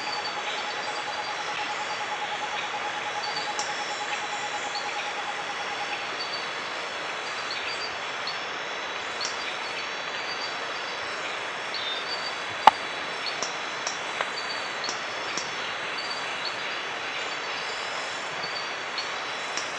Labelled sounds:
Black-capped Screech Owl (Megascops atricapilla)
- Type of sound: song